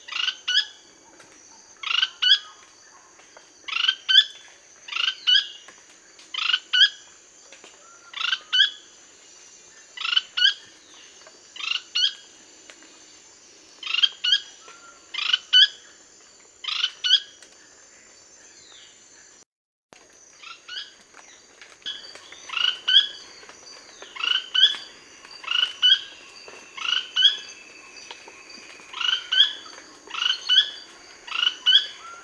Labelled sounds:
Chestnut-throated Spinetail (Synallaxis cherriei)
- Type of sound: call